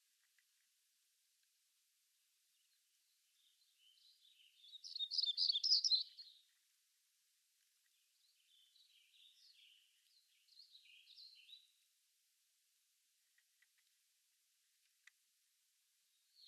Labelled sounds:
Black-throated Grey Warbler (Setophaga nigrescens)
- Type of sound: song